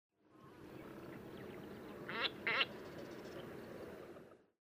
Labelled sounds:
White-faced Ibis (Plegadis chihi)
- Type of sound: flight call
- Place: Finney Lake, Calipatria, Imperial County, California, United States
- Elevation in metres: -50
- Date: 2015-04-27 06:43
- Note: one called from a dozen birds flying over in a 'V' formation